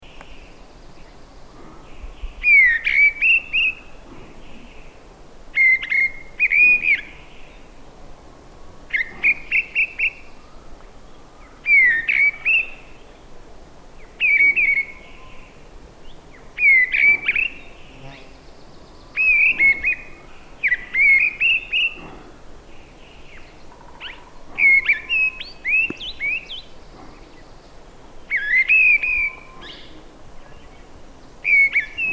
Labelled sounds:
Grey-winged Blackbird (Turdus boulboul)
- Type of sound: song
- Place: Binayak, India
- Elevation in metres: 1750
- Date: 2016-03-24 06:30